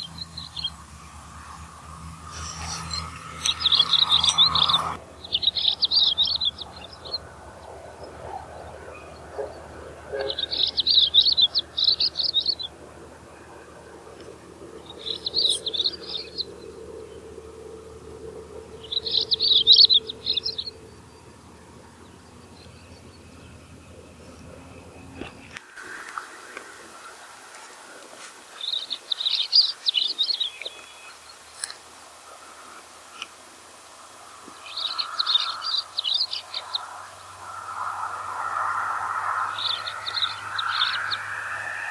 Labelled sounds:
Przevalski's Finch (Urocynchramus pylzowi)
- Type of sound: song